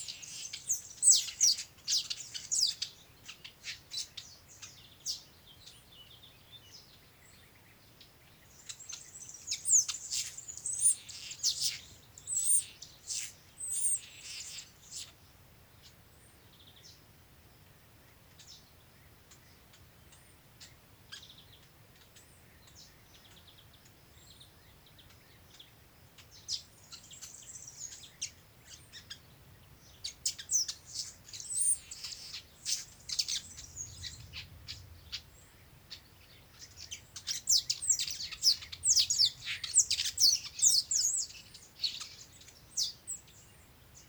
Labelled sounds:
Black-headed Weaver (Ploceus melanocephalus)
- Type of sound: call